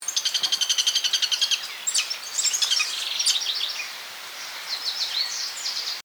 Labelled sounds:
Lewis's Woodpecker (Melanerpes lewis)
- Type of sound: call
- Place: Elko County, Nevada, United States
- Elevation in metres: 2000
- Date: 2018-07-08 07:00
- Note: From cottonwoods along mostly dry creekbed, about 30ft away. Three adults atop tree containing a nest with young